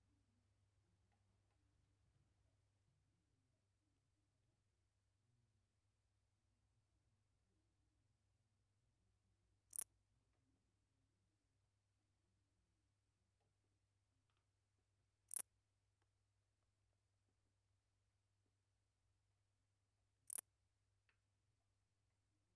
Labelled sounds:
Corsican Saddle Bush-cricket (Corsteropleurus chopardi)
- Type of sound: calling song
- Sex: male
- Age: adult
- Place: Corsica, L'Ospedale, near refuge at Cartalavone, 11VIII2006, France
- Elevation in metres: 1300
- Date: 2006-08-16 22:44
- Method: studio recording